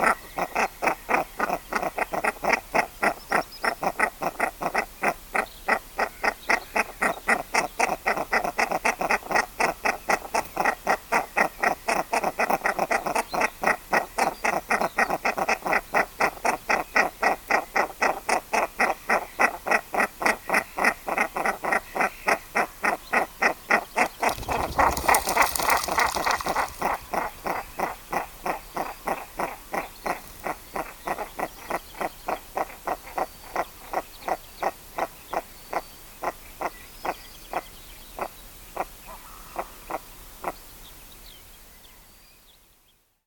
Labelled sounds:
Red-breasted Merganser (Mergus serrator)
- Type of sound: call